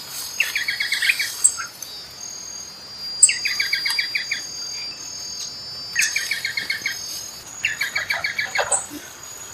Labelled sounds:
Pearly-vented Tody-Tyrant (Hemitriccus margaritaceiventer)
- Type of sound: song
- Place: Bonito, Mato Grosso do Sul State, Brazil
- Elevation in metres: 500
- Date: 2019-03-05 7:51